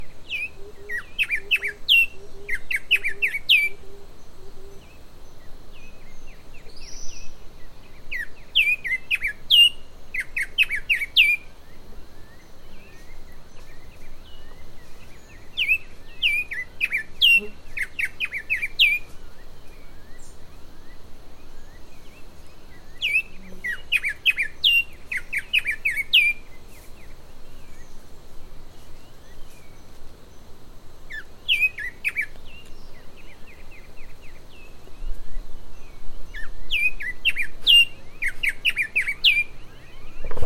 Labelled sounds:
Black-striped Sparrow (Arremonops conirostris)
- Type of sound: song
- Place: Posada de los Andakíes, Caquetá, Colombia
- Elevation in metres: 440
- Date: 2018-05-05 07:00
- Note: Answer to imitation by whistling